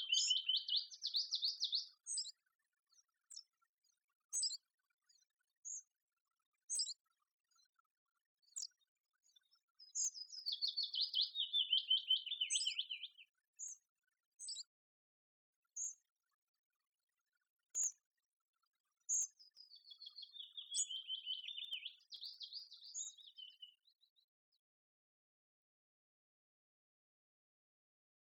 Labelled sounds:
Spotted Flycatcher (Muscicapa striata)
- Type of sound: song